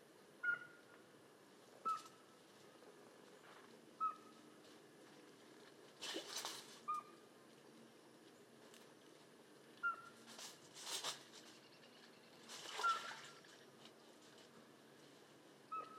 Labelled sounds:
Pied-billed Grebe (Podilymbus podiceps)